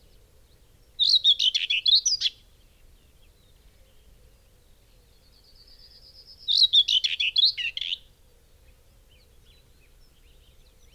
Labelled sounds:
Common Whitethroat (Curruca communis)